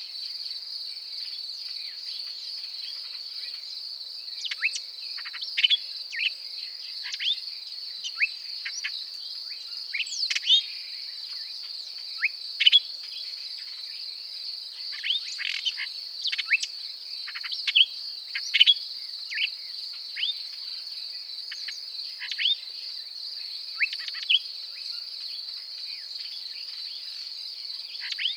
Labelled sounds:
Hooded Oriole (Icterus cucullatus)
- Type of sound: dawn song